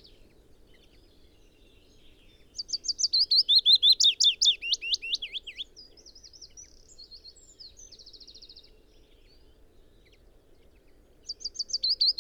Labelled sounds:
Willow Warbler (Phylloscopus trochilus)
- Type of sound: song